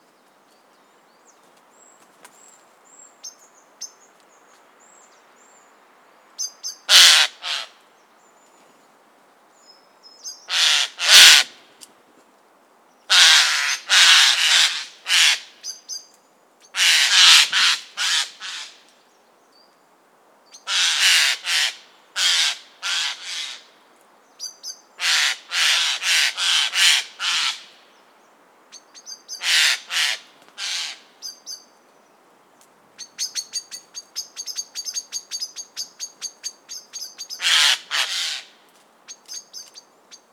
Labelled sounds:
Common Blackbird (Turdus merula)